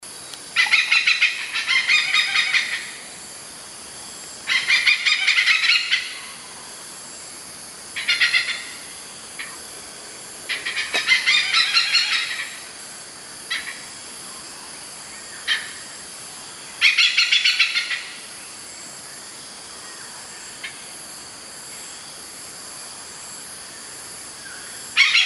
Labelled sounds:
Oriental Pied Hornbill (Anthracoceros albirostris)
- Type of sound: flight call
- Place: KSNP; Kuala Selangor, Selangor, Malaysia
- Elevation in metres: 10
- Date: 2015-12-09 08:00